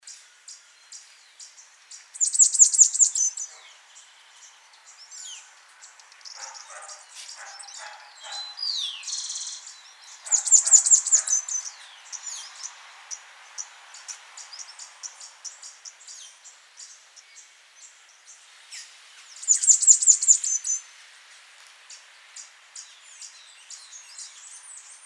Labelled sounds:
Rusty Flowerpiercer (Diglossa sittoides)
- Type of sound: song
- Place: Puembo, Distrito Metropolitano de Quito, Pichincha, Ecuador
- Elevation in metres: 2500
- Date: 2016-02-13 07:00